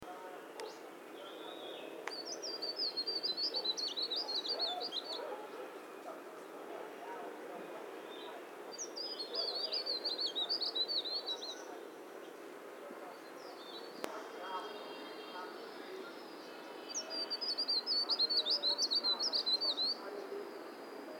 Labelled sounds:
Verditer Flycatcher (Eumyias thalassinus)
- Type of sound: song
- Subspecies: thalassinus
- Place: Sapa Botanical Gardens, Vietnam
- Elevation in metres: 1200
- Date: 2011-02-26 07:47
- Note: Male, bird seen well